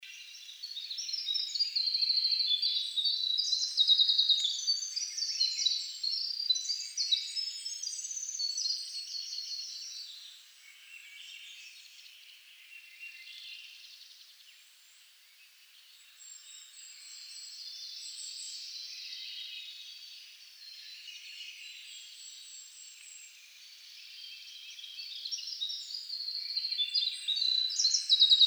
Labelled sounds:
Winter Wren (Troglodytes hiemalis)
- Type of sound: song
- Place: Beatton Provincial Park, British Columbia, Canada
- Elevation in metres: 700
- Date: 2014-06-18 05:36